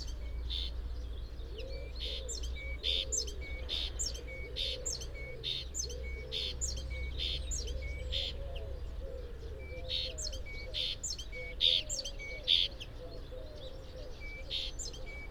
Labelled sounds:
Great Tit (Parus major)
- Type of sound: call